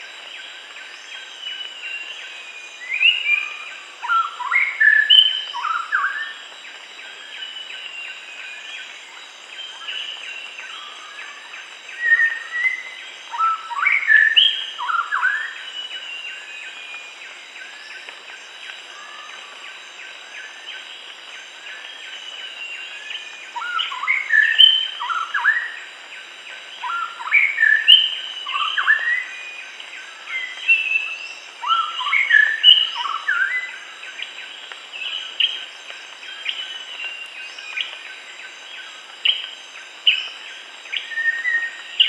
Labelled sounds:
Moustached Babbler (Malacopteron magnirostre)
- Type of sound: dawn song, song
- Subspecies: magnirostre
- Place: Panti Bird Sanctuary, Johor, Malaysia
- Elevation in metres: 10
- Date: 2023-06-11 07:00